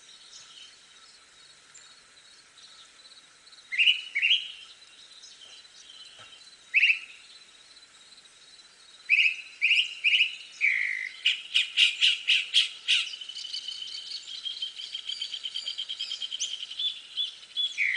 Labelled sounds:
Chalk-browed Mockingbird (Mimus saturninus)
- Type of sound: song
- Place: Doutor Pedrinho, Doutor Pedrinho, Santa Catarina, Brazil
- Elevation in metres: 500
- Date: 2012-07-28 09:03